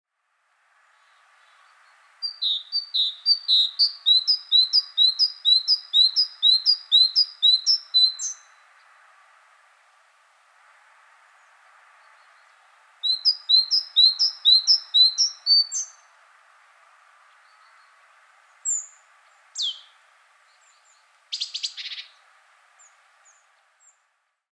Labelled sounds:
Great Tit (Parus major)
- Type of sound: call, song
- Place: Gmina Iłowo-Osada (near Iłowo-Osada), Działdowo County, Warmian-Masurian Voivodeship, Poland
- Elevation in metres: 140
- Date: 2013-12-27 11:00
- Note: Habitat: wet deciduous forest